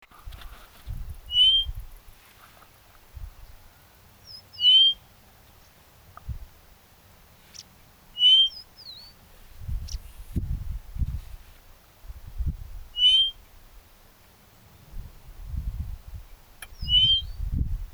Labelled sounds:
Cape Longclaw (Macronyx capensis)
- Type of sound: call
- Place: Grassland near Bultfontein rd, Bloemfontein, Free State, South Africa
- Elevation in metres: 1300
- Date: 2018-11-10 07:00